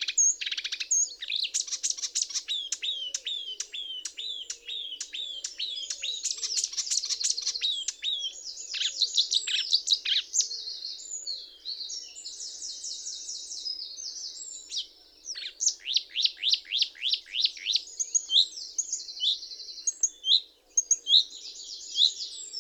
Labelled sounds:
Marsh Warbler (Acrocephalus palustris)
- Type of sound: song